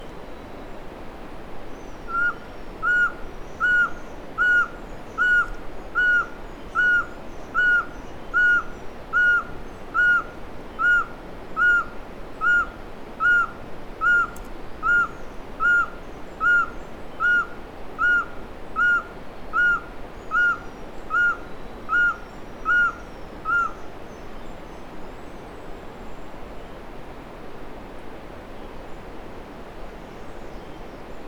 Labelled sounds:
Yungas Pygmy Owl (Glaucidium bolivianum)
- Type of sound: song
- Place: Chakone, La Paz, BO, Bolivia
- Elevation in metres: 3100
- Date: 2006-07-10 07:25
- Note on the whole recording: Habitat: Canopy in secondary regrowth (no understorey). Weather: Cold, variable, overcast. Perch height: 8m. Distance to observer: 7m. Id-ed by: Sight. Sex of main vocalizer: ?. Number vocalizing: 1